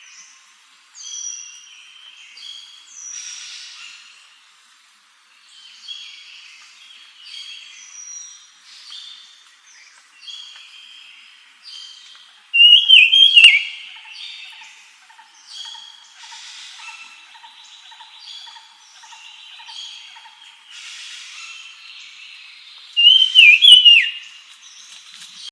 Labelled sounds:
Rufous-throated Fulvetta (Schoeniparus rufogularis)
- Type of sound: song